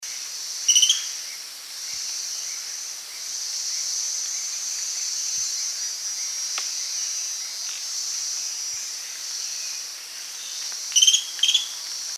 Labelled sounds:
Drab-breasted Bamboo Tyrant (Hemitriccus diops)
- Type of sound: song
- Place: Itatiaia National Park. Três Picos trail, Brazil
- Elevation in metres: 2300
- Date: 1996-11-03 08:15
- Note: montane forest - different individual from that in XC284162